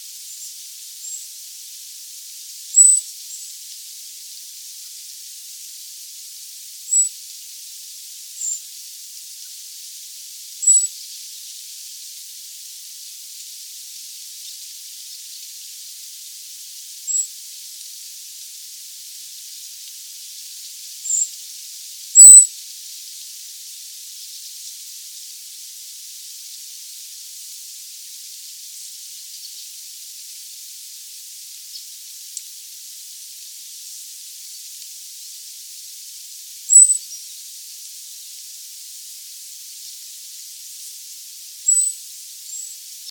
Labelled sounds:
Common Blackbird (Turdus merula)
- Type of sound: call